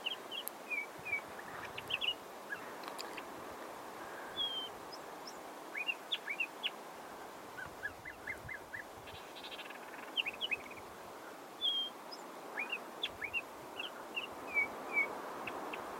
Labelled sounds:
Chestnut-vented Warbler (Curruca subcoerulea)
- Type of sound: song
- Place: Cypherwater hills, Brandfort, Free State, South Africa
- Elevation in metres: 1500
- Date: 2017-09-14 11:00
- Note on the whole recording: Imitates few birds